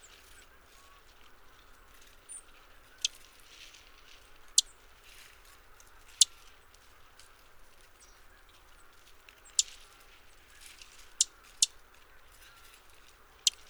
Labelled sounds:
LeConte's Sparrow (Ammospiza leconteii)